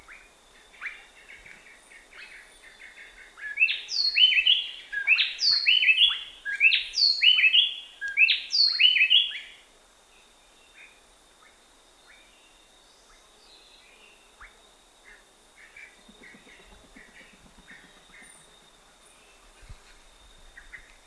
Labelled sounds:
Grey-breasted Wood Wren (Henicorhina leucophrys)
- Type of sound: song
- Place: Finca Buenos Aires, Vereda Los Alpes, Recetor, Casanare, Colombia
- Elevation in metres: 2050
- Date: 2015-04-11 06:10